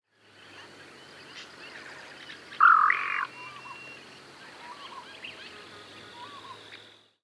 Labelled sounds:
Hoary-headed Grebe (Poliocephalus poliocephalus)
- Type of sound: call
- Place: Mount Wood Homestead area, Sturt NP, New South Wales, Australia
- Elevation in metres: 130
- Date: 2020-08-27 16:30